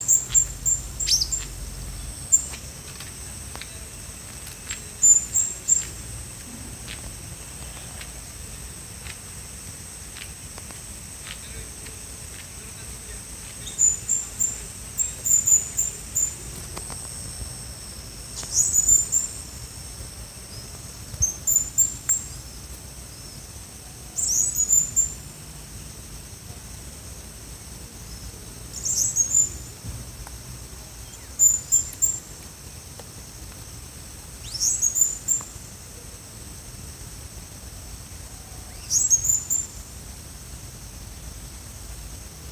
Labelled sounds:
Vernal Hanging Parrot (Loriculus vernalis)
- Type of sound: call, flight call, song
- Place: Vythiry (near Pookode), Wayanad, Kerala, India
- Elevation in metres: 850
- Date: 2019-08-31 17:30